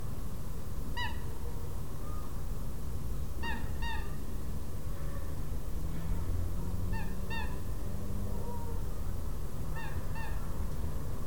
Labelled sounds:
Eurasian Coot (Fulica atra)
- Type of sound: flight call, nocturnal flight call
- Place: Great Britain (near Hunmanby), North Yorkshire, England, United Kingdom
- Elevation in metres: 60
- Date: 2021-04-19 22:29